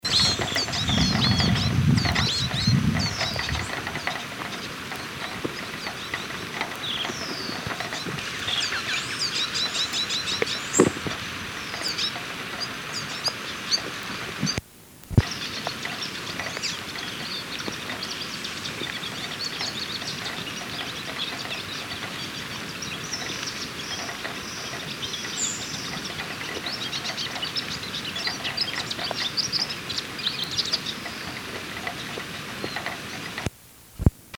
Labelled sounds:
Saffron Siskin (Spinus siemiradzkii)
- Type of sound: song
- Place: Manabí: Río Ayampe, Ecuador
- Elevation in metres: 25
- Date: 1990-12-30